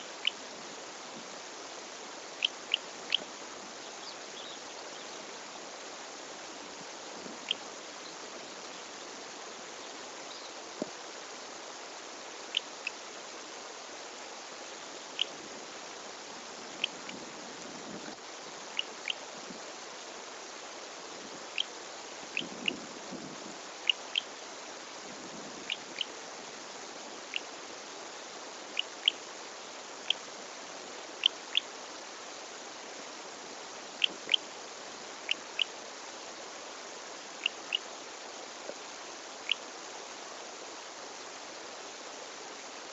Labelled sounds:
Red-rumped Wheatear (Oenanthe moesta)